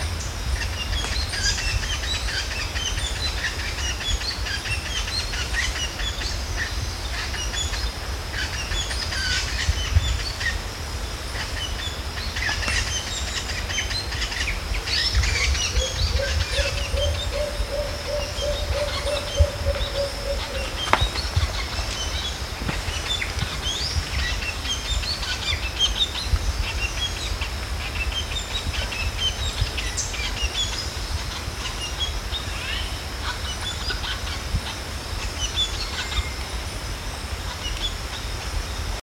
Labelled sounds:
Spangled Drongo (Dicrurus bracteatus)
- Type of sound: song